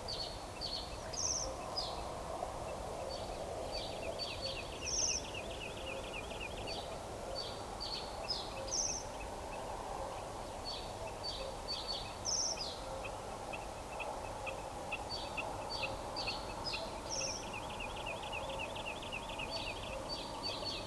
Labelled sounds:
Common Reed Bunting (Emberiza schoeniclus)
- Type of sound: song